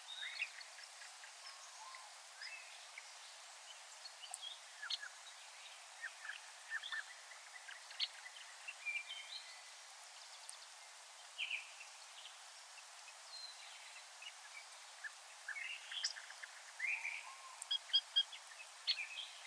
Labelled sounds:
Marsh Warbler (Acrocephalus palustris)
- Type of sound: song